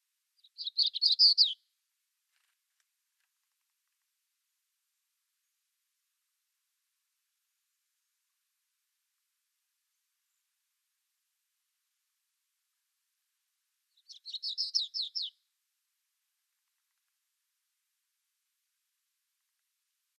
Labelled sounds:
Black-throated Grey Warbler (Setophaga nigrescens)